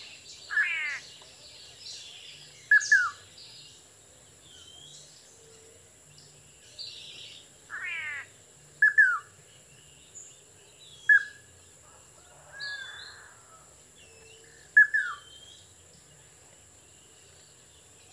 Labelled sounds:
Lance-tailed Manakin (Chiroxiphia lanceolata)